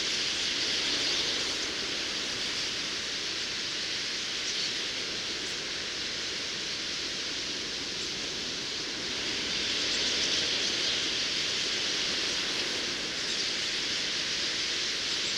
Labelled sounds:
Brambling (Fringilla montifringilla)
- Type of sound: call